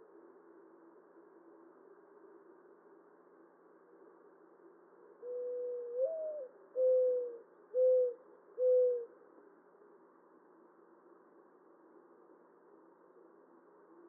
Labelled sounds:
Mourning Dove (Zenaida macroura)